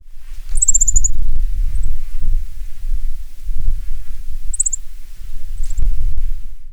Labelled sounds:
Eyrean Grasswren (Amytornis goyderi)
- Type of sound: song
- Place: Birdsville, Diamantina Shire, Queensland, Australia
- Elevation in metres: 50
- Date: 2013-05-06 08:00